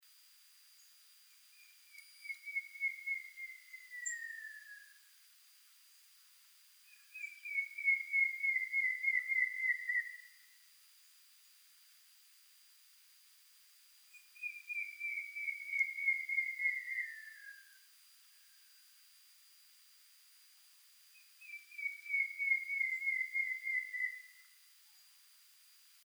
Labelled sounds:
Montezuma Quail (Cyrtonyx montezumae)
- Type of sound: call, song
- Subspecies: mearnsi
- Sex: female, male
- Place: Onion Saddle, Chiricahua Mountains, Cochise County, Arizona, United States
- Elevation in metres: 2200
- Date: 2013-04-21 07:04
- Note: as is often the case, male "call" follows female "song" in a couple of cases, a duet like response; recording heavily filtered and amplified